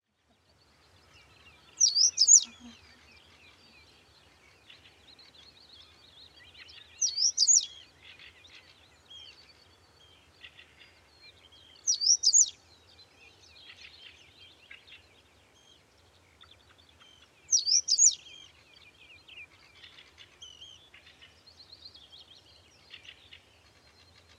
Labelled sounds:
Citrine Wagtail (Motacilla citreola)
- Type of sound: song
- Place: Storavan, Stöcke, Umeå Municipality, Västerbottens län, Sweden
- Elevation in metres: 10
- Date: 2023-05-30 04:00